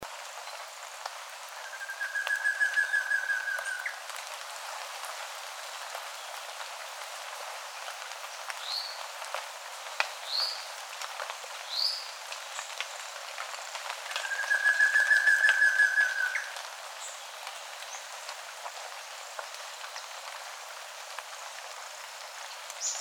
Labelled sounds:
Giant Antshrike (Batara cinerea)
- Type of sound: song
- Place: Parque Estadual Intervales, SP, Brazil
- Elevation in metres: 850
- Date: 2011-02-15 08:05
- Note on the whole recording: Response to playback from a male high in tree on hillside, dense understory and second growth